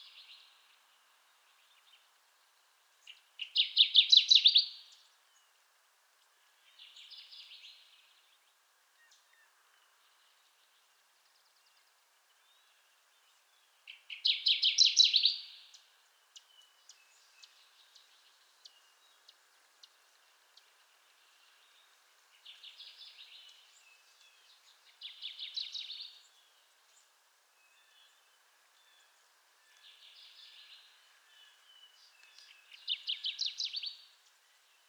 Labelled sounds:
Kirtland's Warbler (Setophaga kirtlandii)
- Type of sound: song